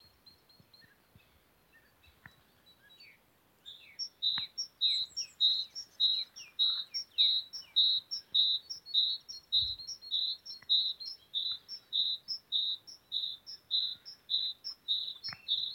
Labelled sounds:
Great Tit (Parus major)
- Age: adult
- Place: Panczarewo (near Kokalyane), Sofia, Sofia City Province, Bulgaria
- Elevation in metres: 700
- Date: 2021-02-26 15:00
- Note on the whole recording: This is a natural recording using a smartphone, no playback was played. None of the individuals has been seen (it was at dusk already). The habitat is a mixture of small woods and open meadows at approximately 800 m of altitude and 1-2 km of the nearest small village. The file has been slightly edited to reduce background noise (through automatic noise reduction), normalized at -3 dB and few sections cut to remove background noise from barking dogs, etc., all using Oceanaudio